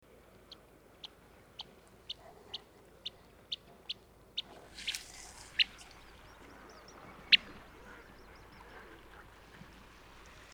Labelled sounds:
Kittlitz's Plover (Charadrius pecuarius)
- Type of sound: call
- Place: Abiata-Shalla National Park, Ethiopia
- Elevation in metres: 1600
- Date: 2014-12-29 08:05
- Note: calls from a single bird flushing off a mudflat adjacent to a large, alkaline lake